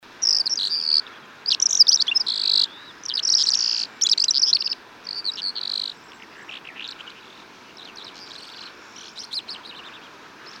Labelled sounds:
Calandra Lark (Melanocorypha calandra)
- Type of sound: song
- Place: L'Anoia (near Veciana), Barcelona, Catalunya, Spain
- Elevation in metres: 750
- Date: 2017-05-27 08:30